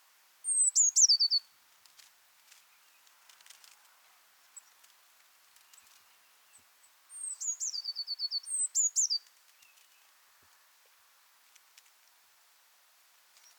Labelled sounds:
Eurasian Blue Tit (Cyanistes caeruleus)